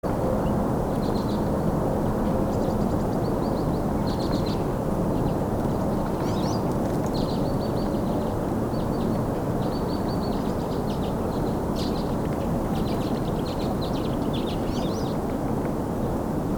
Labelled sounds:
Common Redpoll (Acanthis flammea)
- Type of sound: flight call
- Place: Cheboksary, gorod Cheboksary, Республика Чувашская - Чувашия, Russian Federation
- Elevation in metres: 190
- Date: 2014-12-10 09:30